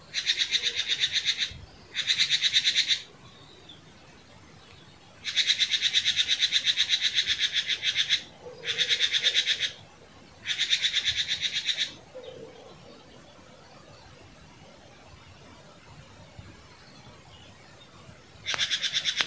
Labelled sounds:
Red-billed Blue Magpie (Urocissa erythroryncha)
- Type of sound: alarm call
- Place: 千灵山, Beijing, China
- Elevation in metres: 100
- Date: 2022-02-09 17:23